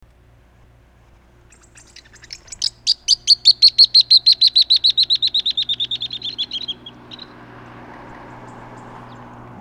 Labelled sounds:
Berlepsch's Canastero (Asthenes berlepschi)
- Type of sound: call, song
- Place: Sorata, La Paz, Bolivia
- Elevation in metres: 2800
- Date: 2013-08-25 11:50
- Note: song duet from the same pair as in XC146964